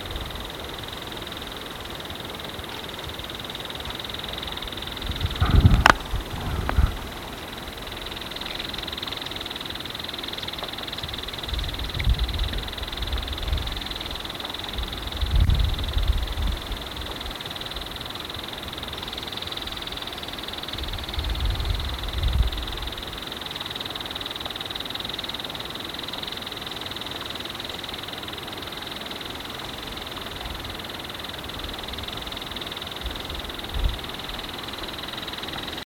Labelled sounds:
Loja Tapaculo (Scytalopus androstictus)
- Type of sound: song